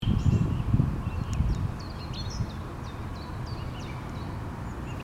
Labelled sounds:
Common Chiffchaff (Phylloscopus collybita)
- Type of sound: song
- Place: Rosenforsvägen (near Eskilstuna), Eskilstuna, Södermanlands län, Sweden
- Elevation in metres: 40
- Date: 2020-04-25 08:15
- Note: Phylloscopus collybita?